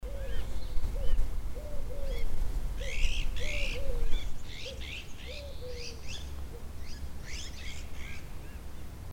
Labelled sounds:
Iberian Magpie (Cyanopica cooki)
- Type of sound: call
- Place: Campiña (near Virgen de la Cabeza), Jaén, Andalucía, Spain
- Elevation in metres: 600
- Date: 2013-05-25 10:00